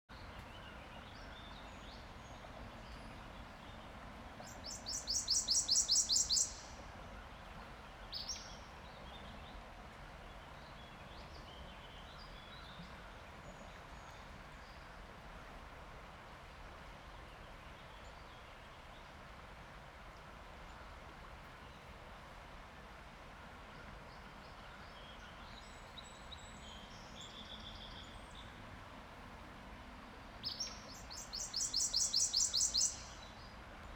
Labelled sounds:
Prothonotary Warbler (Protonotaria citrea)
- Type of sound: song
- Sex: male
- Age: adult
- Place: Cuyahoga Valley National Park, Station Road area, United States
- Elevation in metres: 190
- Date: 2021-06-01 12:20